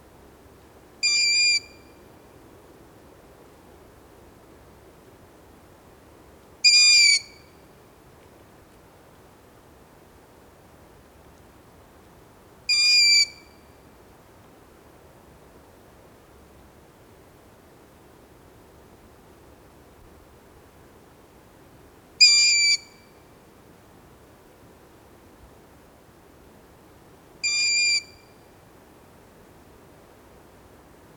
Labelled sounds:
Long-eared Owl (Asio otus)
- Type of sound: begging call